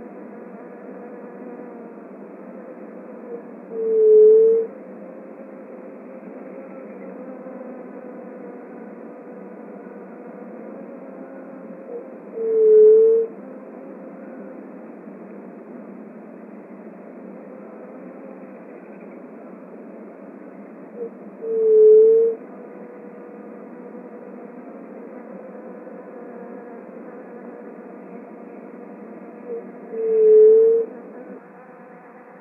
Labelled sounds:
White-tipped Dove (Leptotila verreauxi)
- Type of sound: song